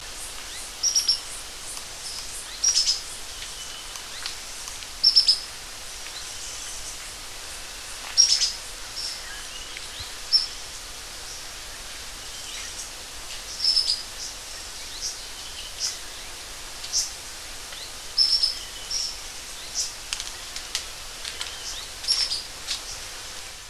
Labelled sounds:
Streak-headed Antbird (Drymophila striaticeps)
- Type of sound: call
- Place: San Isidro lodge, Napo, Ecuador
- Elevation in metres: 1800
- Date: 2006-02-12 17:30
- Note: ID certainty 100%. (Archiv. tape 191 side A track 37 seq. A)